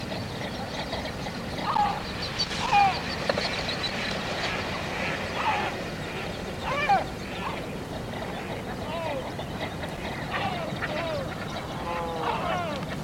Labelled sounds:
Northern Shoveler (Spatula clypeata)
- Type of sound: flight call
- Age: adult
- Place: Arrondissement d'Avranches (near Pontorson), Manche, Normandy, France
- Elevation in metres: 10
- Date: 2023-02-19 13:00